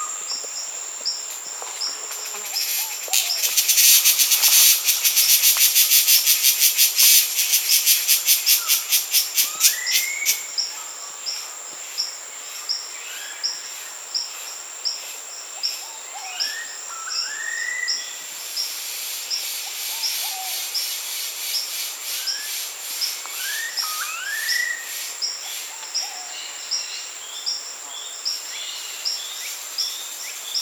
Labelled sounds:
Black-faced Cotinga (Conioptilon mcilhennyi)
- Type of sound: call
- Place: Portillo, S of Iberia, Madre de Dios, Peru
- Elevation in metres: 300
- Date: 2011-11-16 09:20